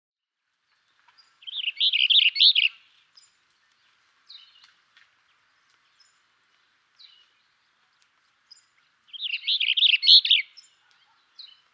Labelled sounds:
Abyssinian Wheatear (Oenanthe lugubris)
- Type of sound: song
- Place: Oldonyosambu, Arusha, Tanzania
- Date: 2019-10-30 14:00